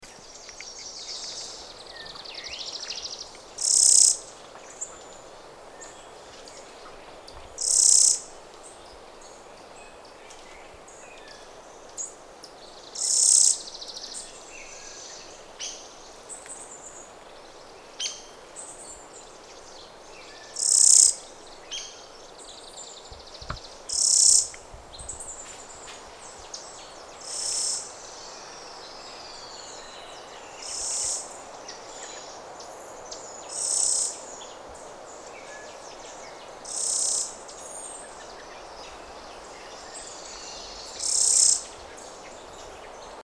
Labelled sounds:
Crescent-chested Warbler (Oreothlypis superciliosa)
- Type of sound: song
- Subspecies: sodalis
- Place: Reserva de la Chara Pinta (Tufted Jay Preserve), Sinaloa, Mexico
- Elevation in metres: 2200
- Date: 2015-04-14 12:07